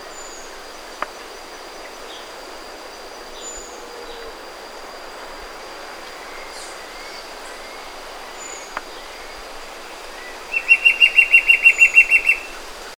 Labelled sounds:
East Amazonian Fire-eye (Pyriglena leuconota)
- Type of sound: canto